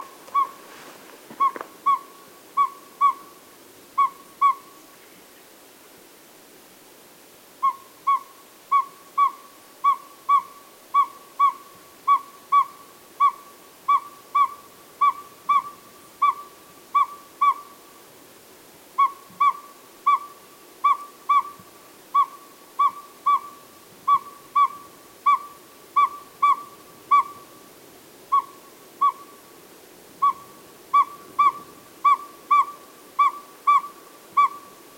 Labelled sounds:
Mountain Pygmy Owl (Glaucidium gnoma)
- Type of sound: call
- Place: Rustler Park Rd, Chiricahua Natl Forest, Cochise County, Arizona, United States
- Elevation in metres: 2400
- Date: 2014-11-09 17:18
- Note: Found where the XC marker is located on the map: at a saddle between Onion Saddle and Barfoot Junction. Seen well at a distance of only 10 meters, photographed, and video recorded. Habitat: mixed coniferous-oak forest close to the edge of an area that burned several years ago. Equipment: Olympus LS-10 equipped with a Sennheiser ME62 microphone and a Telinga 22 inch dish. Modifications to the file: none